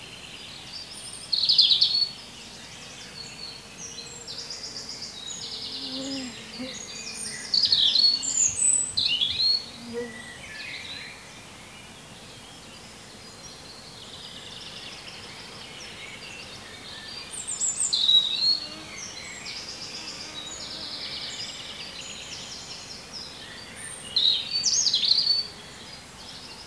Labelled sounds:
European Robin (Erithacus rubecula)
- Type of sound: song